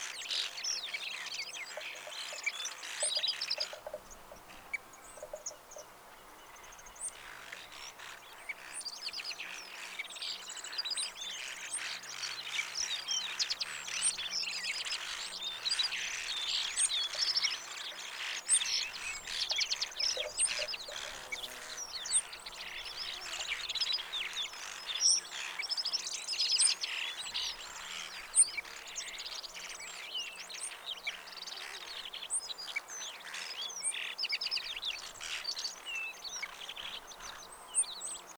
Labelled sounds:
Lark Sparrow (Chondestes grammacus)
- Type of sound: song